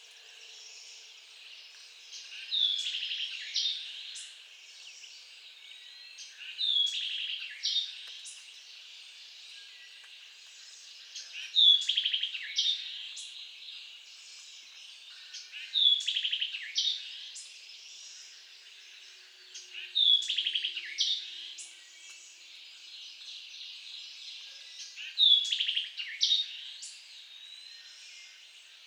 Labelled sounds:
White-eyed Vireo (Vireo griseus)
- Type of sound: dawn song